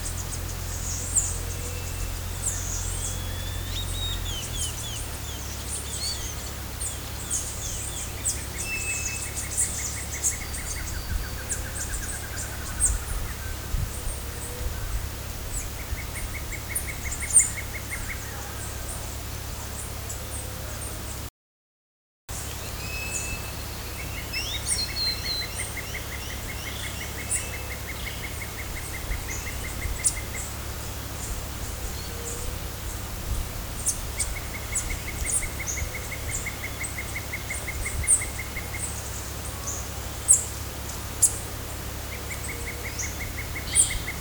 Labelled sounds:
Northern White-fringed Antwren (Formicivora intermedia)
- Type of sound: song